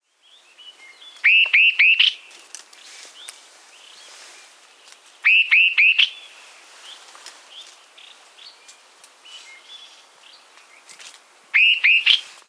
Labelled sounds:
Streak-breasted Scimitar Babbler (Pomatorhinus ruficollis)
- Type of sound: subsong
- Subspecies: stridulus
- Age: adult
- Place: Meitian Zhou, Wuyuan, Jiangxi Province, China
- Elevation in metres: 80
- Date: 2011-12-19 09:00